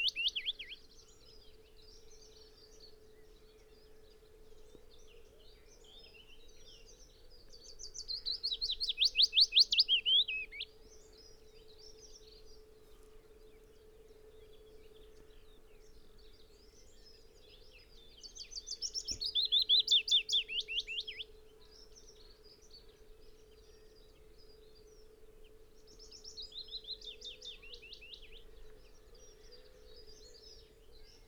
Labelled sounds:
Willow Warbler (Phylloscopus trochilus)
- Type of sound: song